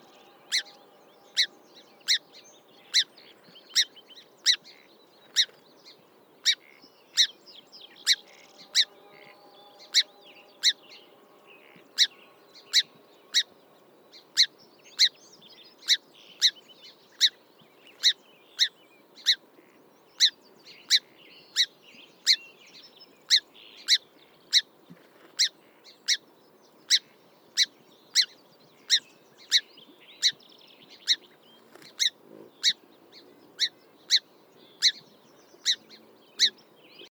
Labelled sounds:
Song Sparrow (Melospiza melodia)
- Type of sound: alarm call